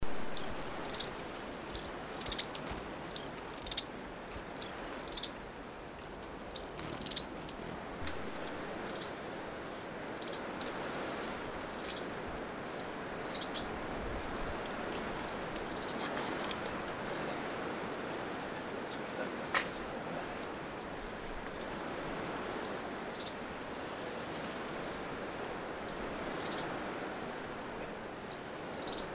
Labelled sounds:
Ochraceous Wren (Troglodytes ochraceus)
- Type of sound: song
- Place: Cerro Colorado, Comarca Ngobe-Bugle (formerly Chiriqui province), Panama
- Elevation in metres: 1650
- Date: 2012-01-23
- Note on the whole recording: Much wind noise